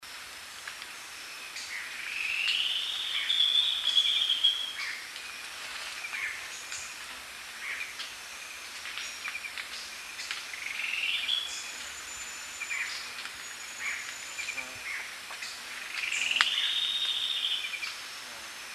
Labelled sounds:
Trilling Gnatwren (Ramphocaenus melanurus)
- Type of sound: song, subsong
- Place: Estação Ecológica de Murici, Murici, Alagoas, Brazil
- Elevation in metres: 590
- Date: 2007-04-19 13:35
- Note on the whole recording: DCB 577-5C